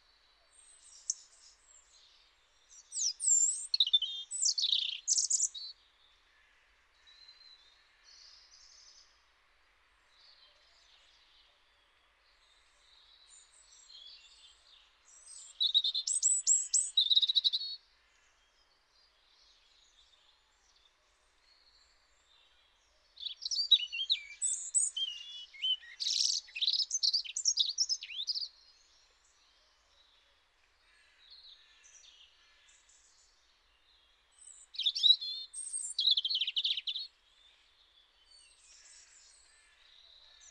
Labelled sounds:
European Robin (Erithacus rubecula)